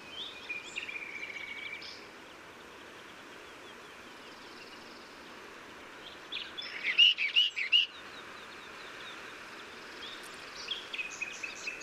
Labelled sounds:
Western Orphean Warbler (Curruca hortensis)
- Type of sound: song